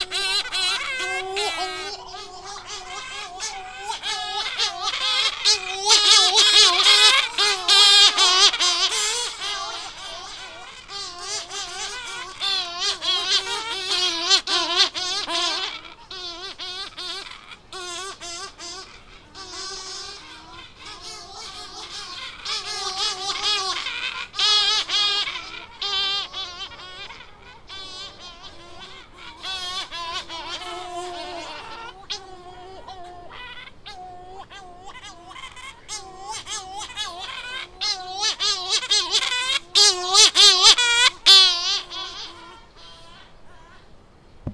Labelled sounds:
Cory's Shearwater (Calonectris borealis)
- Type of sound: nocturnal flight call, song
- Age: adult
- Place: Fajã da Serreta, Angra do Heroísmo, Azores, Portugal
- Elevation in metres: 50
- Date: 2022-04-30 20:50